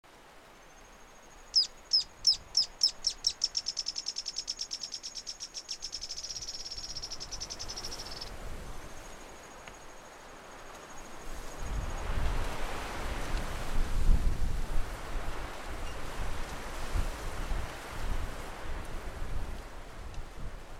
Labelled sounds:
Straight-billed Reedhaunter (Limnoctites rectirostris)
- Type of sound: song
- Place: Rocha, Uruguay
- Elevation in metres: 20
- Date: 2016-01-28 13:30
- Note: On the edge of the road in a caraguatal, three meters from a nest of Phacelodomus, bird respond to playback